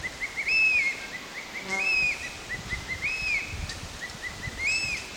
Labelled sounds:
Black Hawk-Eagle (Spizaetus tyrannus)
- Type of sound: call
- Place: Lower Rio Caura area, Bolivar, Venezuela
- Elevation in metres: 50
- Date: 1992-04-16
- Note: ID certainty 100%. (Archiv. tape 2 side A track 22 seq. A)